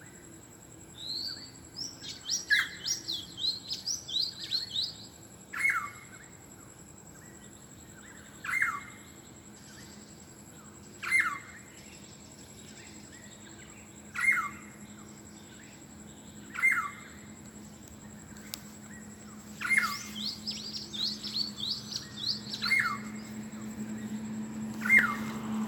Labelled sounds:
Little Friarbird (Philemon citreogularis)
- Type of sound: dawn song